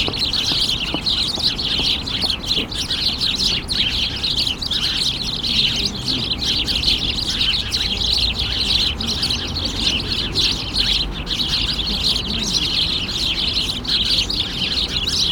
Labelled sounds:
House Sparrow (Passer domesticus)
- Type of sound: choral singing